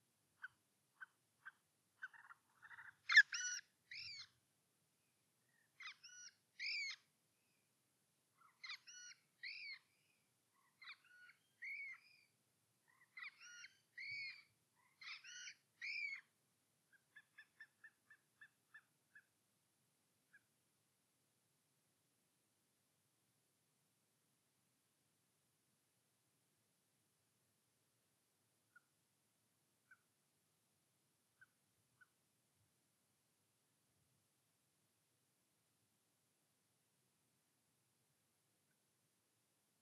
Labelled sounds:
White-tailed Ptarmigan (Lagopus leucura)